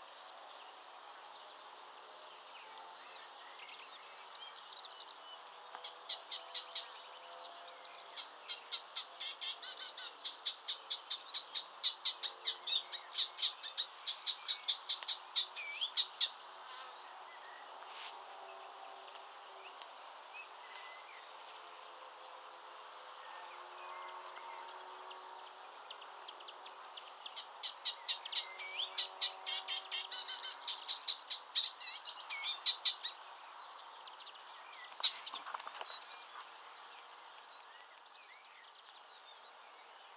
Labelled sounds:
Western Olivaceous Warbler (Iduna opaca)
- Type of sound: song